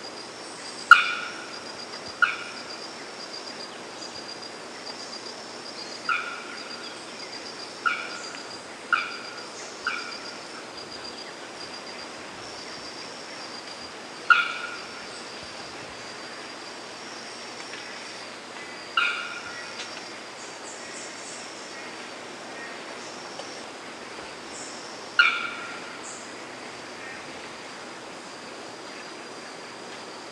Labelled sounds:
Bearded Bellbird (Procnias averano)